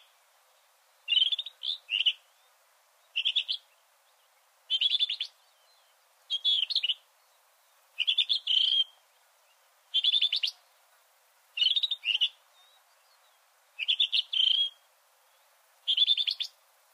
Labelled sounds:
Rufous-tailed Scrub Robin (Cercotrichas galactotes)